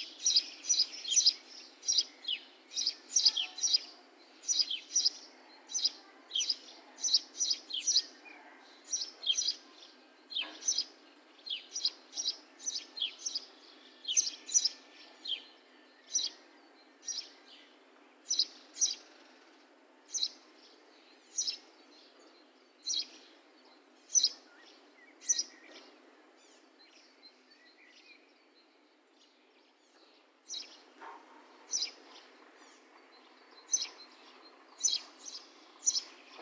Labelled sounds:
House Sparrow (Passer domesticus)